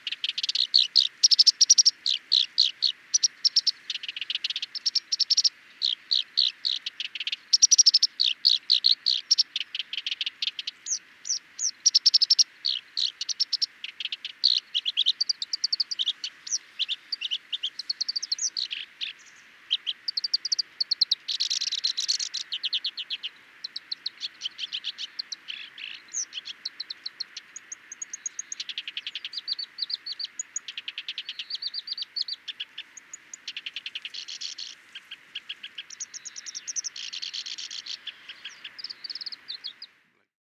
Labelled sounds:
Black-browed Reed Warbler (Acrocephalus bistrigiceps)
- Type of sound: song